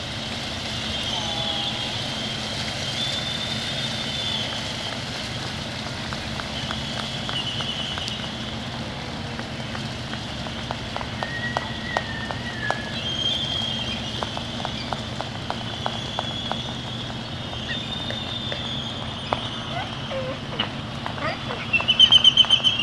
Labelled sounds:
Laysan Albatross (Phoebastria immutabilis)